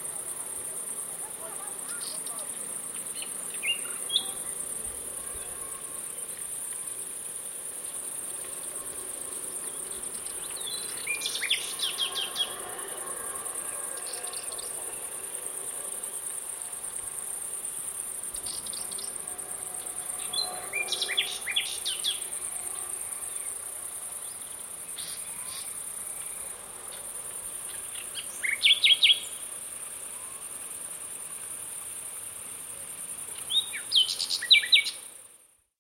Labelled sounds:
Common Nightingale (Luscinia megarhynchos)
- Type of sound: song